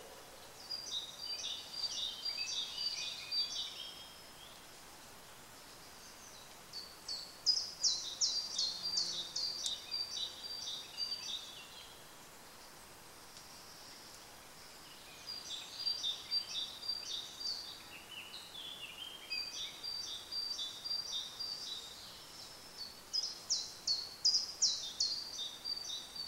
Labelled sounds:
Black Woodpecker (Dryocopus martius)